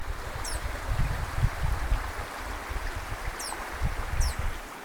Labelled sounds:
Scale-throated Hermit (Phaethornis eurynome)
- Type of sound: call
- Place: Reserva Biológica do Aguaí, Nova Veneza, Santa Catarina, Santa Catarina, Brazil
- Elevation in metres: 320
- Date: 2013-06-04 14:00